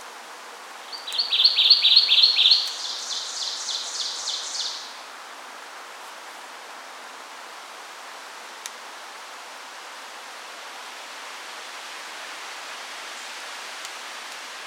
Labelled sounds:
Kentucky Warbler (Geothlypis formosa)
- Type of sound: song